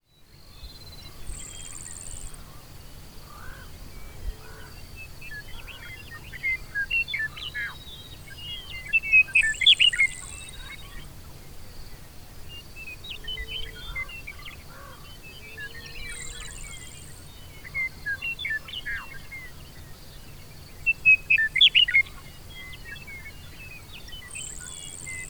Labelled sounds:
Grasshopper Sparrow (Ammodramus savannarum)
- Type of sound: song
- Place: Campo, Baca County, Colorado, United States
- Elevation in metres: 1400
- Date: 0016-06-10 06:09
- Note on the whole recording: Singing near the ground from a beautiful short grass prairie during my Breeding Bird Survey